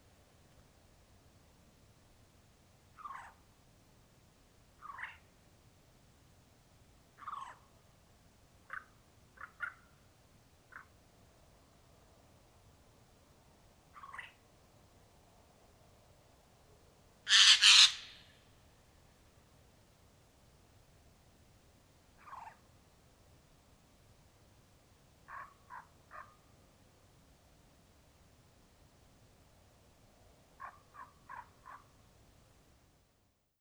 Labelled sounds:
Eurasian Jay (Garrulus glandarius)
- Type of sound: call